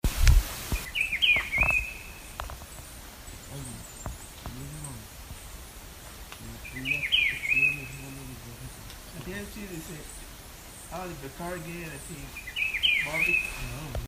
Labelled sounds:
Black-billed Peppershrike (Cyclarhis nigrirostris)
- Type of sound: song
- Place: Reserva Rio Blanco, Aguas de Manizales, Manizales, Colombia
- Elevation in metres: 2600
- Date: 2016-10-25 10:30